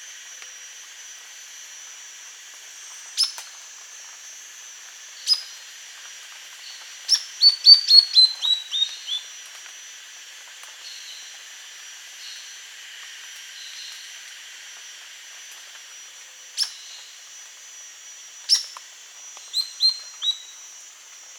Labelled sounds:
Black-tailed Leaftosser (Sclerurus caudacutus)
- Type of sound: call